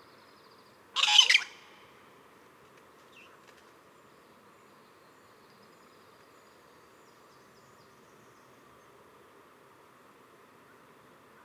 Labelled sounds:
Yellow Wattlebird (Anthochaera paradoxa)
- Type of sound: call